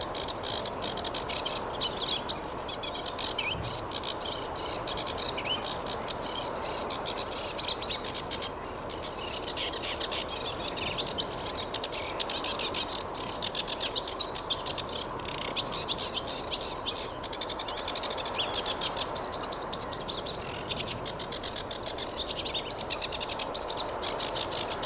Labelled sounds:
Sedge Warbler (Acrocephalus schoenobaenus)
- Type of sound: song